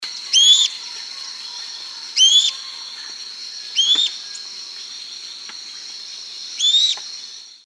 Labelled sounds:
Grey-crowned Flatbill (Tolmomyias poliocephalus)
- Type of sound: call
- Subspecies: poliocephalus
- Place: Reserva Extrativista Alto Juruá. Caipora, Brazil
- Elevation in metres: 230
- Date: 1999-09-19 07:13
- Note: Terra firme forest